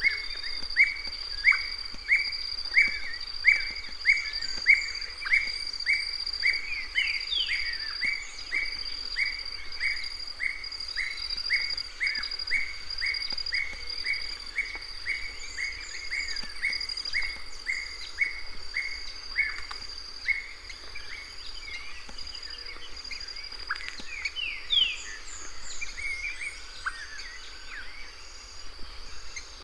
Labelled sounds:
Squirrel Cuckoo (Piaya cayana)
- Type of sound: call